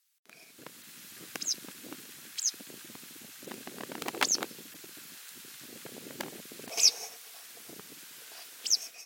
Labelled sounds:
Eastern Yellow Wagtail (Motacilla tschutschensis)
- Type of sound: call
- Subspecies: plexa
- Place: Taymylyr, Bulunsky District, Sakha Republic, Russian Federation
- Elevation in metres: 20
- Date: 2016-07-06 15:00